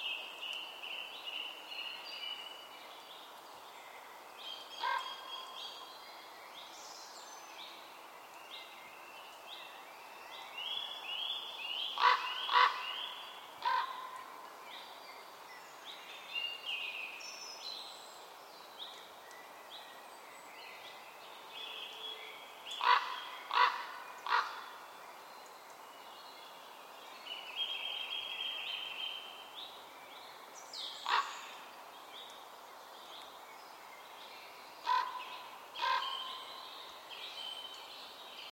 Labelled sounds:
Northern Raven (Corvus corax)
- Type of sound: call